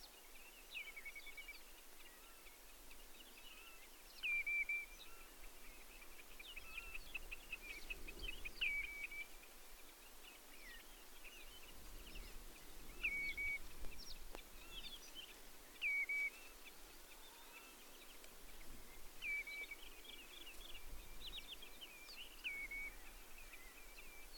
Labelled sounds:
Common Redshank (Tringa totanus)
- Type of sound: flight call
- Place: Lawki Swamp, Biebrzanski NP, Gmina Trzcianne (near Stójka), moniecki, podlaskie, Poland
- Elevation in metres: 100
- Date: 2019-04-28 13:00